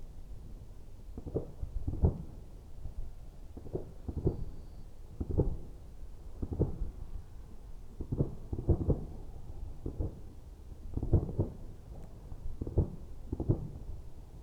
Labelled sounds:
Tawny Owl (Strix aluco)
- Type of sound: call